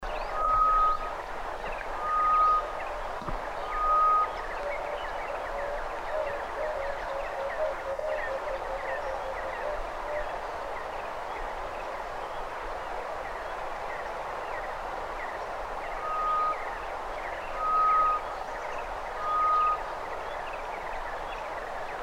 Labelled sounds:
Grey-headed Bushshrike (Malaconotus blanchoti)
- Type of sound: call, flight call
- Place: Awash NP, Oromia, Ethiopia
- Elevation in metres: 1000
- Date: 2011-11-02 06:22
- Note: Originally mystery rec. Sound coming from an area of scattered bushes and grassland. Bird not seen and I can only make wild guesses. Such as boubou-type or perhaps (even) quail-plover, not really knowing how this bird sounds. James Bradley has kindly helped out and suggested this species. We saw GhB in this area, and so I must concur that is probably the right ID